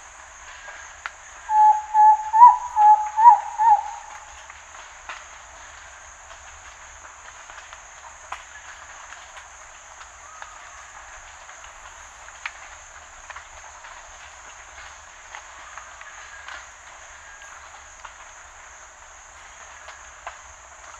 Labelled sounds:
Spotted Antpitta (Hylopezus macularius)
- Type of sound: song